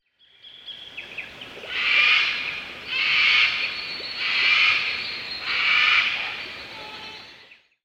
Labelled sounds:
Sulphur-crested Cockatoo (Cacatua galerita)
- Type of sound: call
- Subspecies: galerita
- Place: Darlington Point, New South Wales, Australia
- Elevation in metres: 130
- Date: 2013-10-17 08:30